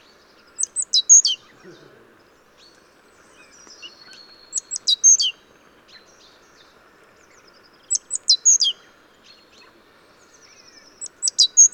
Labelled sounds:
Great Tit (Parus major)
- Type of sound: song